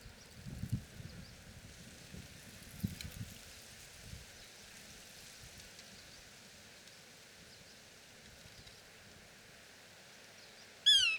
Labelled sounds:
Shikra (Accipiter badius)
- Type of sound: call